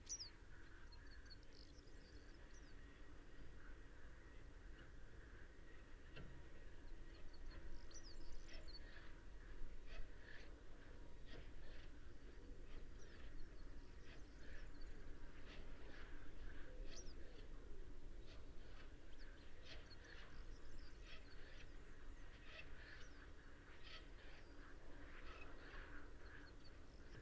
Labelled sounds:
Western Yellow Wagtail (Motacilla flava)